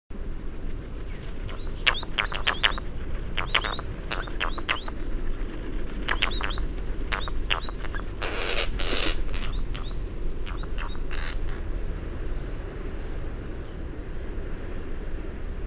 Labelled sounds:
White Tern (Gygis alba)
- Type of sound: call
- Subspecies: alba
- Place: Praia do Sancho, Fernando de Noronha archipelago - PE, Brazil
- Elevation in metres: 50
- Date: 2003-07-08 07:13
- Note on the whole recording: Woodland 50 m behind cliff. Natural sounds of three birds hovering below the canopy of a tree. Then joined by three others